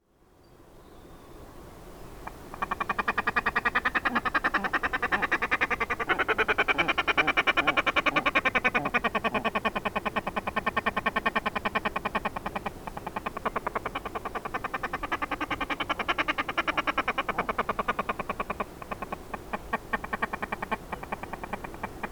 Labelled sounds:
Westland Petrel (Procellaria westlandica)
- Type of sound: song
- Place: Punakaiki, Buller District, West Coast, New Zealand
- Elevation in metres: 0
- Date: 2021-07-29 17:30
- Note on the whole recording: Location moved to hide the exact site of the colony, recorder left out overnight. Typical Procellaria clacking advertisement call - this bird was calling before dark